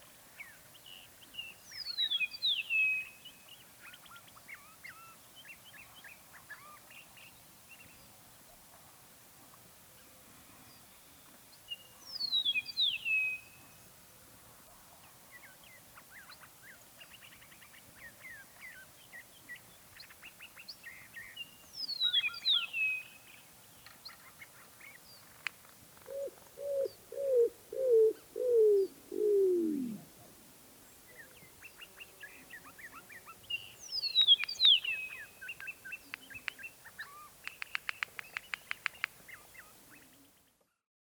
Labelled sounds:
Greater Roadrunner (Geococcyx californianus)